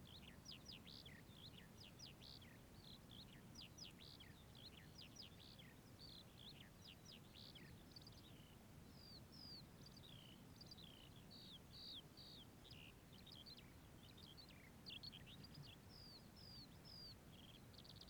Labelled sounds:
Eurasian Skylark (Alauda arvensis)
- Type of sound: song